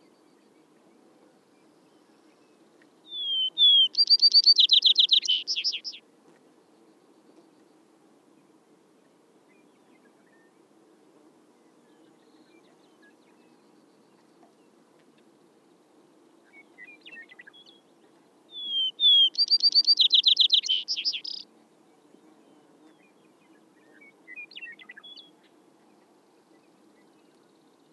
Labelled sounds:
Vesper Sparrow (Pooecetes gramineus)
- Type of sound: song